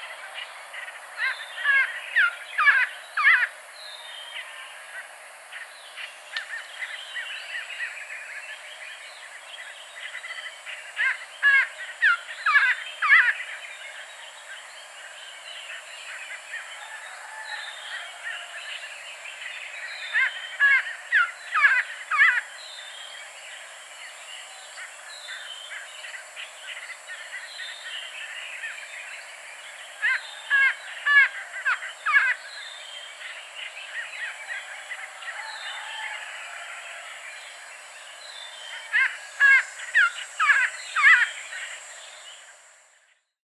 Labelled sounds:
Yellow-bellied Greenbul (Chlorocichla flaviventris)